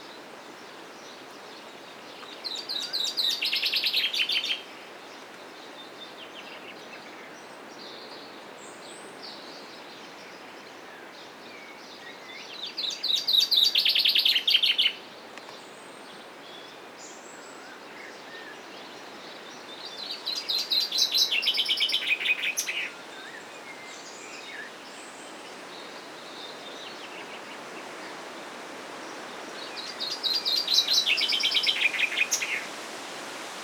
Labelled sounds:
Common Chaffinch (Fringilla coelebs)
- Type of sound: song